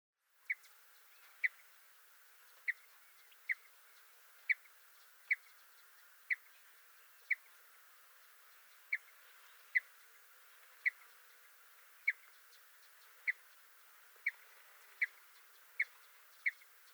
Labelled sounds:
Western Meadowlark (Sturnella neglecta)
- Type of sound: call
- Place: Calipatria, Imperial County, California, United States
- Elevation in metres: -70
- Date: 2013-04-19 15:02
- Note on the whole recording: calling from high on telephone wire